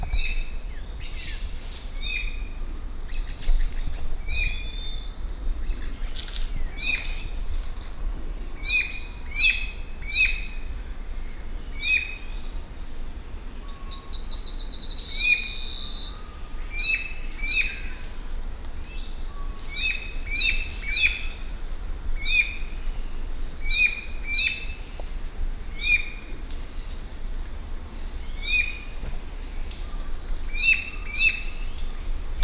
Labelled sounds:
Hauxwell's Thrush (Turdus hauxwelli)
- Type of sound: call
- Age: adult
- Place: Area Protegida y Reserva Natural Aquicuana, Bolivia
- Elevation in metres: 140
- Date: 2021-08-30 15:29